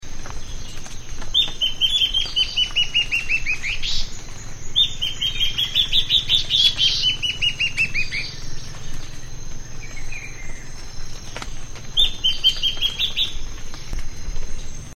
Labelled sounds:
Guianan Warbling Antbird (Hypocnemis cantator)
- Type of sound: song
- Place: Presidente Figueiredo, Amazonas, Brazil
- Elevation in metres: 50
- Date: 2010-07-25 08:10
- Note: foraging